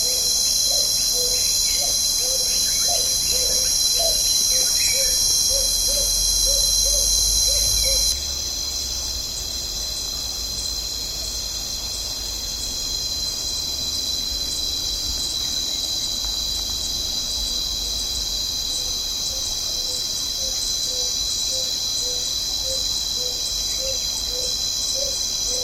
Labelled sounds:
Narina Trogon (Apaloderma narina)
- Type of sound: song